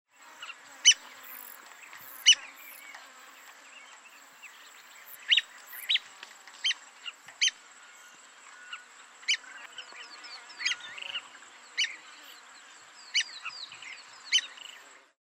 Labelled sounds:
Crowned Hornbill (Lophoceros alboterminatus)